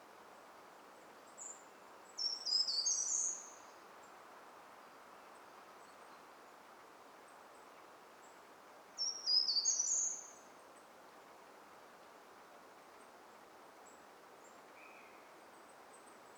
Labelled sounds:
Short-toed Treecreeper (Certhia brachydactyla)
- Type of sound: song